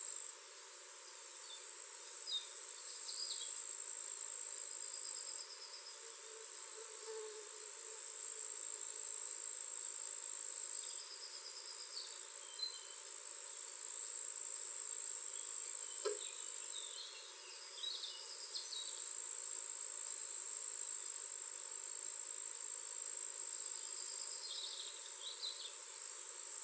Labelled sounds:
European Robin (Erithacus rubecula)
- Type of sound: song